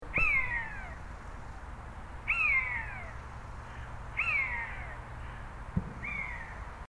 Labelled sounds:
Common Buzzard (Buteo buteo)
- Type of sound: call
- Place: Great Britain, Rutland, England, United Kingdom
- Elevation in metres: 110
- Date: 2020-01-21 16:00
- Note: Calls from bird roosting in trees by canal